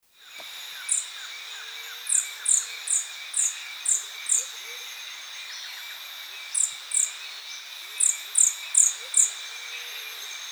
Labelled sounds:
Sapphire-spangled Emerald (Chionomesa lactea)
- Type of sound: song
- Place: San Martín: Shatayacu, ca. 11 km SE of Tarapoto, Peru
- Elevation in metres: 240
- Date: 2016-07-15 06:00
- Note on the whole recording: Natural dawn song from a bird singing unseen upslope from road in semi-deciduous woodland along small canyon